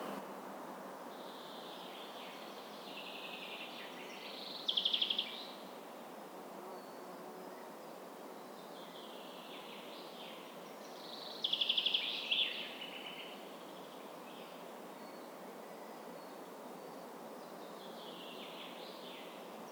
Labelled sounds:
Common Chaffinch (Fringilla coelebs)
- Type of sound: song
- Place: Fischach (near Augsburg), Schwaben, Bayern, Germany
- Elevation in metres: 500
- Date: 2016-06-14 15:00